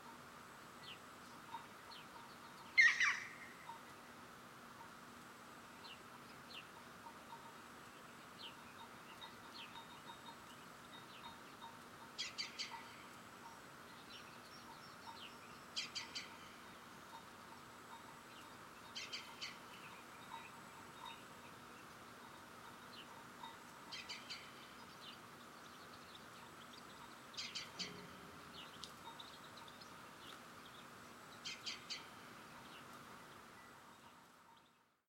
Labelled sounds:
European Green Woodpecker (Picus viridis)
- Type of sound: call
- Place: Arbus, Pyrénées-Atlantiques, Nouvelle-Aquitaine, France
- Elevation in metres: 220
- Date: 2020-08-02 20:00